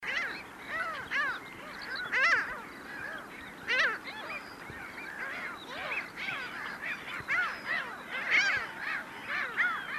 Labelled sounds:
Mediterranean Gull (Ichthyaetus melanocephalus)
- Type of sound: flight call
- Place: Barbâtre, Vendée, Pays de la Loire, France
- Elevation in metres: 0
- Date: 2019-04-07 12:30